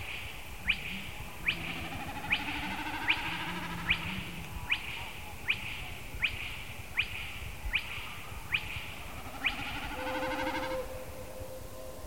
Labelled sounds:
Spotted Crake (Porzana porzana)
- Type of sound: song